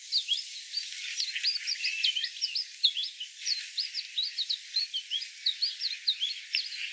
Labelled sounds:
Common Chiffchaff (Phylloscopus collybita)
- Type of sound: song
- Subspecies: tristis
- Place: Vauvert, Gard, Occitanie, France
- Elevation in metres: 0
- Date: 2017-03-11 06:30